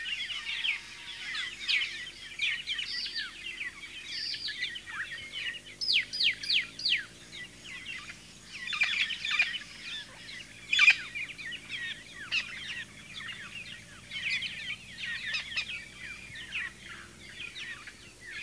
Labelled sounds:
Red-lored Amazon (Amazona autumnalis)
- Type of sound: call